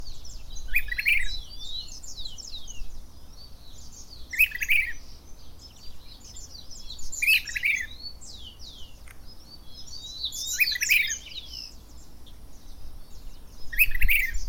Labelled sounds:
Brown-crested Flycatcher (Myiarchus tyrannulus)
- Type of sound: song
- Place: Botucatu, São Paulo, Brazil
- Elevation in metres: 850
- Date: 2018-07-26 07:30